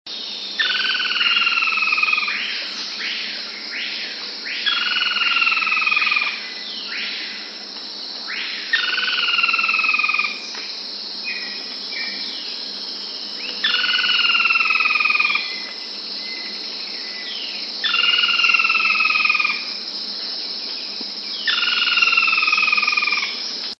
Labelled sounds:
Olive-backed Foliage-gleaner (Automolus infuscatus)
- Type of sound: song
- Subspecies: infuscatus
- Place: Explorer's Inn, Tambopata, Peru
- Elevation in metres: 200
- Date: 1997-09-17 08:15